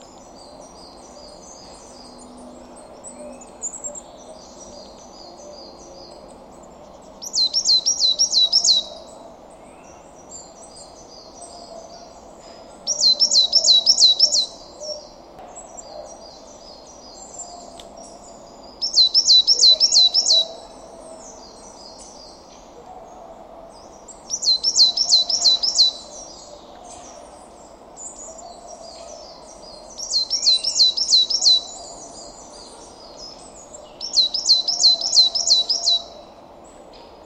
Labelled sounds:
Coal Tit (Periparus ater)
- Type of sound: song